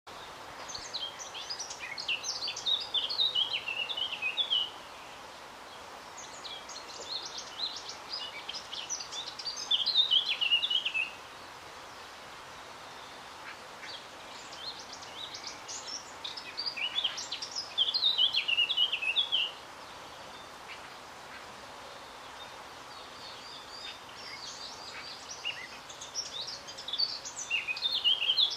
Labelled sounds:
Eurasian Blackcap (Sylvia atricapilla)
- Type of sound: song
- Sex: male
- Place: parque del alamillo, sevilla, andalucía, Spain
- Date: 2015-06-28
- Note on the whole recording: Gran parque periurbano basado plenamente en vegetación autóptona. Cerca de él pasa el río Guadalquivir y se ha aprovechado su curso para hacer dos lagunas que también disponen de vegetación riparia. A causa de todo ésto el lugar cuenta con una gran diversidad ornítica